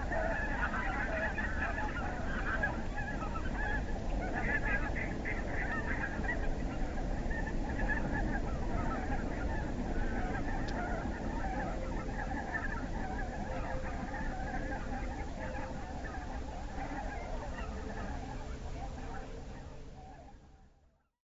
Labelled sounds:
Greater White-fronted Goose (Anser albifrons)
- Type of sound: call